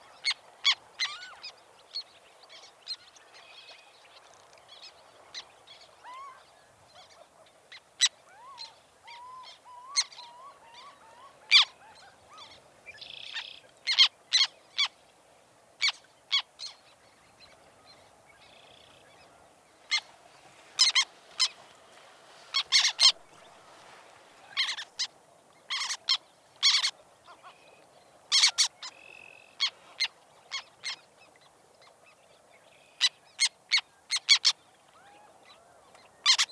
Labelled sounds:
Black Tern (Chlidonias niger)